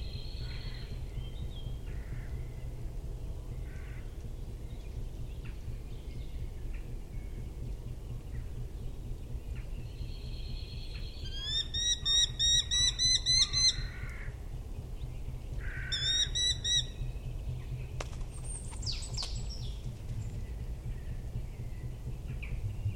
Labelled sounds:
Eurasian Hobby (Falco subbuteo)
- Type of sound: song